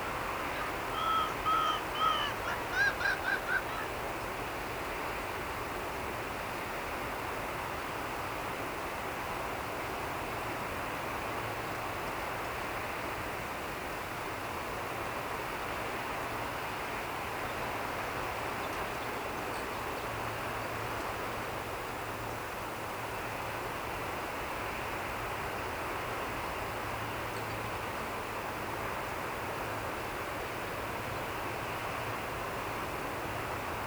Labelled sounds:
Slender-billed Gull (Chroicocephalus genei)